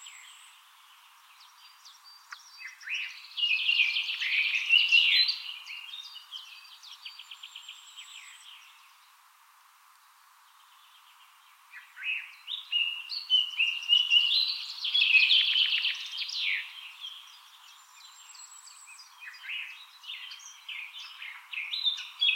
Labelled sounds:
Eurasian Blackcap (Sylvia atricapilla)
- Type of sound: song